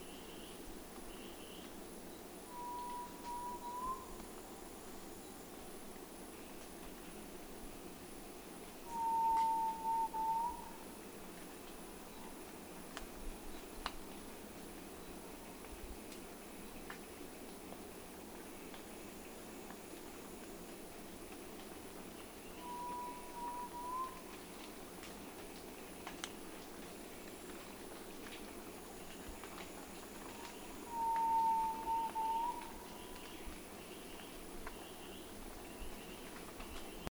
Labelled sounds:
Red-legged Tinamou (Crypturellus erythropus)
- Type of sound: song